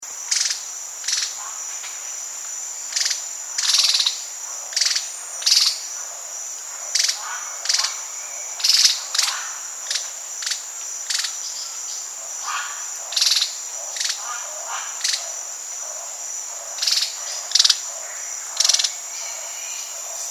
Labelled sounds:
Humaita Antbird (Myrmelastes humaythae)
- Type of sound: call
- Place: Manu Wildlife Centre, Madre de Dios, Peru
- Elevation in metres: 260
- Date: 2003-05-23 09:00